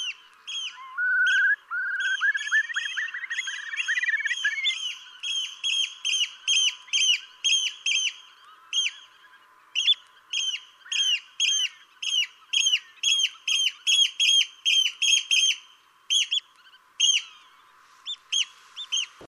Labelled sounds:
Eurasian Oystercatcher (Haematopus ostralegus)
- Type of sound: alarm call